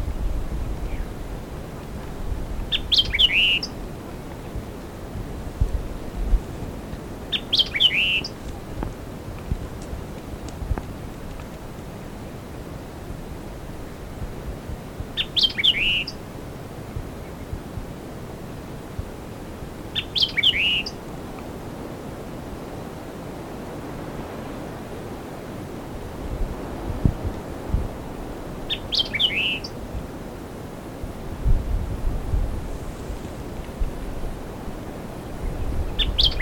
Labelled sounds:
White-eyed Vireo (Vireo griseus)
- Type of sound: song